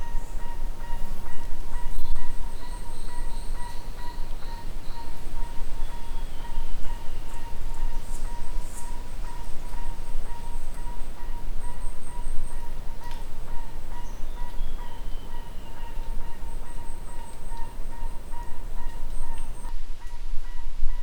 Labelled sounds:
Crested Guan (Penelope purpurascens)
- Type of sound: song